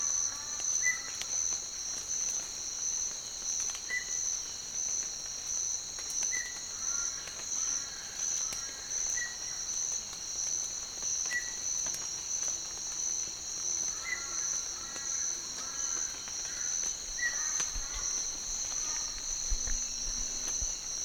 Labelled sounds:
Tagula Honeyeater (Microptilotis vicina)
- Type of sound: song
- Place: Tagula Island., Milne Bay Province, Papua New Guinea
- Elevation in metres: 300
- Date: 2017-05-06 10:00